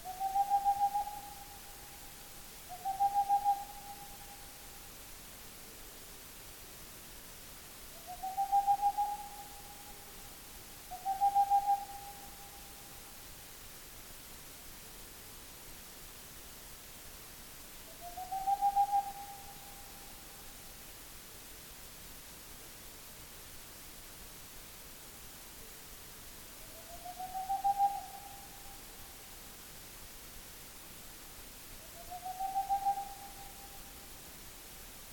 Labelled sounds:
Boreal Owl (Aegolius funereus)
- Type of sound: song